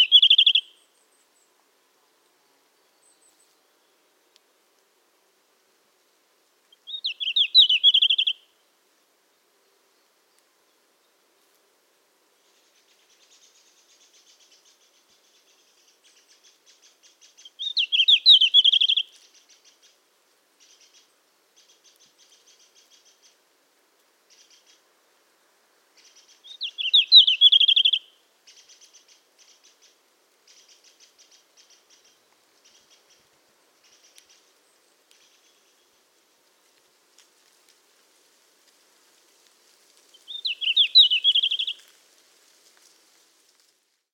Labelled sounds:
Red-flanked Bluetail (Tarsiger cyanurus)
- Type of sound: song